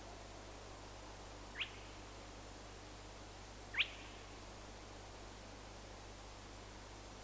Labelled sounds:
Spotted Crake (Porzana porzana)
- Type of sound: nocturnal flight call
- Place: Põlde (near Kaasiku), Saue Parish, Harju maakond, Estonia
- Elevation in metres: 40
- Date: 2020-04-21 02:30